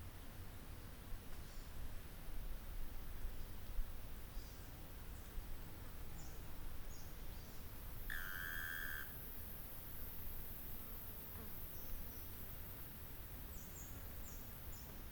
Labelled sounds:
Southern Bentbill (Oncostoma olivaceum)
- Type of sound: song